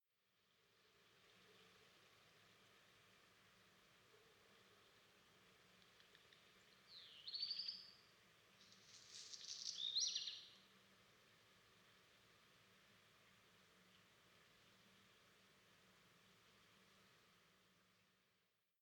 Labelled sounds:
Black Redstart (Phoenicurus ochruros)
- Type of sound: song
- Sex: male
- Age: adult
- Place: Baix Camp (near Riudecols), Tarragona, Catalunya, Spain
- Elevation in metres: 320
- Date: 2020-03-28 05:00